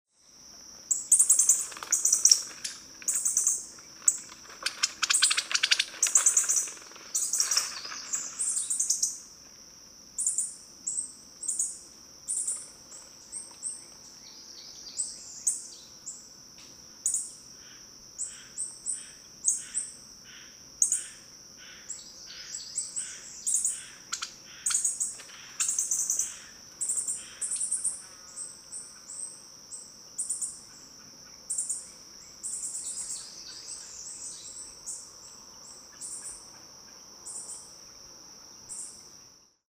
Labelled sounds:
Northern Cardinal (Cardinalis cardinalis)
- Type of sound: begging call
- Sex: female
- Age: juvenile
- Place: Oak Hammock Trail, Merritt Island NWR, Brevard County, Florida, United States
- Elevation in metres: 0
- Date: 2018-05-12 08:32
- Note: Northern Cardinal juvenile begging type call and a female Northern Cardinal called some also, juvenile not seen